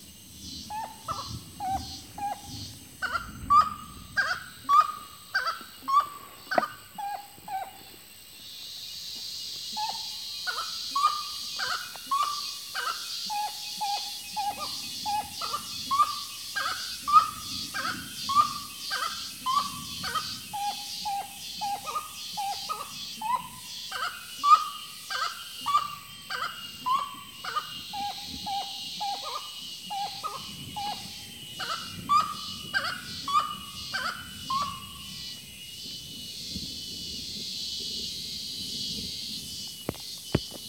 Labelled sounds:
Grey-cowled Wood Rail (Aramides cajaneus)
- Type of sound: song